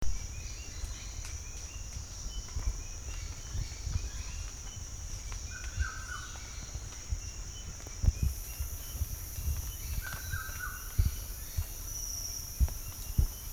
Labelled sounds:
Red-chested Cuckoo (Cuculus solitarius)
- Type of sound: call
- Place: North-Kivu, Congo (Democratic Republic)
- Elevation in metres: 600
- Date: 2018-10-11 07:00
- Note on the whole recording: Multiple birds heard in primary lowland forest. At least two species (e.g., the one vocalizing right at the start at 00:01 and throughout, and another one at 00:35), but in distance. Likely Red-chested Cuckoo (Cuculus solitarius), with Poeoptera stuhlmanni